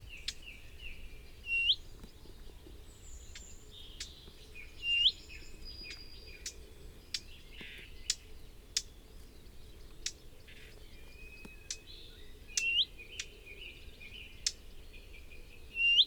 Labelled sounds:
Willow Warbler (Phylloscopus trochilus)
- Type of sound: call
- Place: Ryedale District (near West Lutton), North Yorkshire, England, United Kingdom
- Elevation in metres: 100
- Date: 2016-06-17 06:33
- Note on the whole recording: Willow warbler call ... not filtered ... parabolic ... background noise ... recorded close to nest